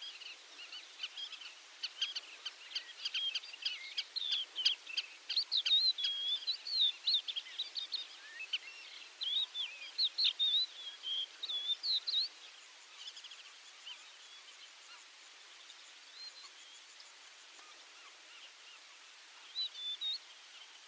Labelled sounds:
Crested Lark (Galerida cristata)